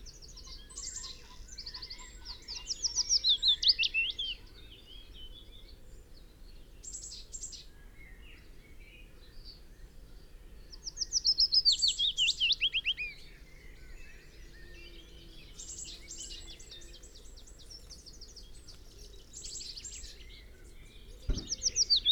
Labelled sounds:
Willow Warbler (Phylloscopus trochilus)
- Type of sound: song